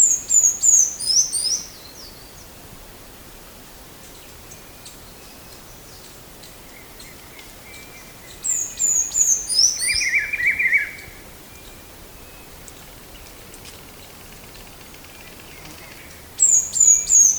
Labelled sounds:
Chestnut-headed Tanager (Thlypopsis pyrrhocoma)
- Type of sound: song